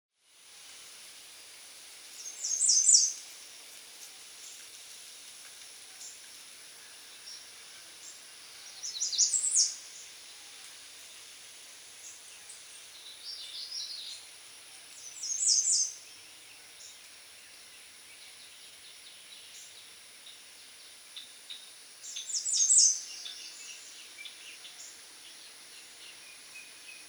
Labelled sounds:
American Redstart (Setophaga ruticilla)
- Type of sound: song
- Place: Orlando Wetlands, Christmas, Orange County, Florida, United States
- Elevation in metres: 0
- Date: 2014-04-27 10:04
- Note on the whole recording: singing migrant